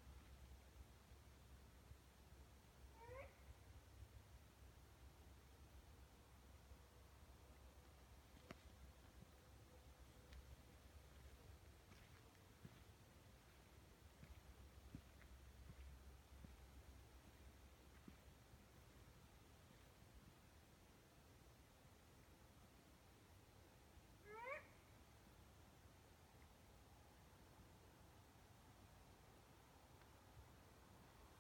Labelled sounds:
Great Horned Owl (Bubo virginianus)
- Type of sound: call